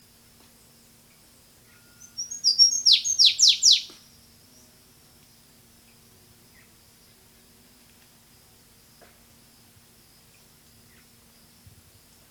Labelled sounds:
Flavescent Warbler (Myiothlypis flaveola)
- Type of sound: song
- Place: Carajás, Salobo area, Pará, Brazil
- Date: 2005-01-17 09:00
- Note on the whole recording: ID certainty 100%. (Archiv. tape 355 side A track 35 seq. A)